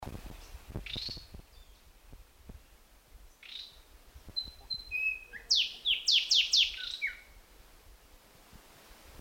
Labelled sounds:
Banded Wren (Thryophilus pleurostictus)
- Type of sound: song
- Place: El Congo, Chinandega, Nicaragua
- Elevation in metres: 60
- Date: 2015-10-07 11:00